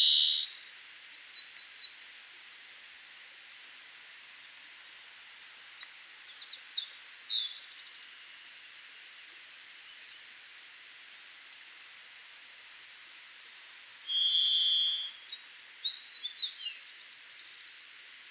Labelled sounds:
Varied Thrush (Ixoreus naevius)
- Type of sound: song